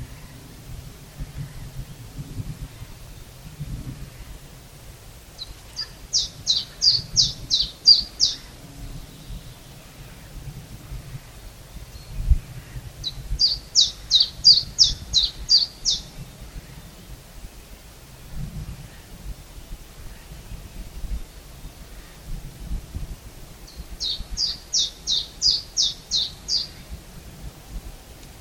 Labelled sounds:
Common Chiffchaff (Phylloscopus collybita)
- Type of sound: song